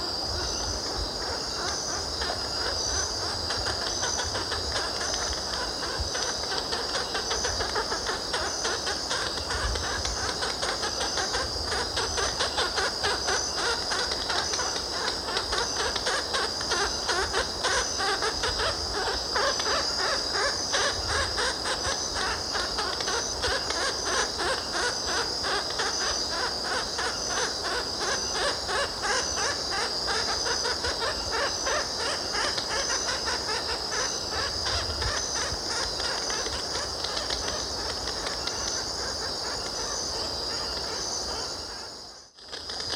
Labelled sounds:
Oilbird (Steatornis caripensis)
- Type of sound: calls